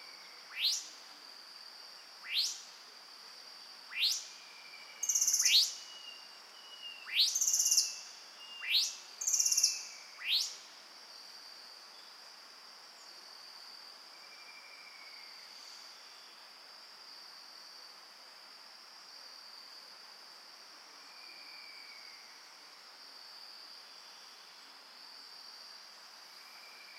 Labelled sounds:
Mountain Peltops (Peltops montanus)